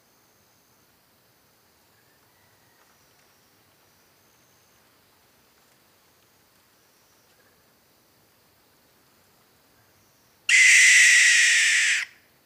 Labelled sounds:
American Barn Owl (Tyto furcata)
- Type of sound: alarm call